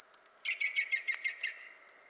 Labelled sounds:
European Green Woodpecker (Picus viridis)
- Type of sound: flight call
- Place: Kudowa-Zdrój, Powiat kłodzki, Dolnośląskie, Poland
- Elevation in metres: 360
- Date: 2020-10-23 08:45